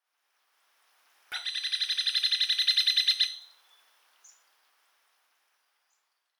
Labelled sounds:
Grey-capped Pygmy Woodpecker (Yungipicus canicapillus)
- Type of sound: call
- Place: Phou Sam Soum, Xiangkhouang, Laos
- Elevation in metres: 2200
- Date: 2023-04-23 16:00
- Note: Same as XC797636